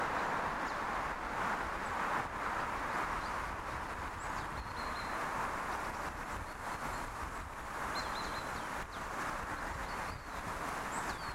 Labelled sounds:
Marsh Tit (Poecile palustris)
- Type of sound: call
- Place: Herttoniemi, Helsinki, Uusimaa, Finland
- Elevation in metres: 20
- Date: 2018-10-15 08:30
- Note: High-pass filter used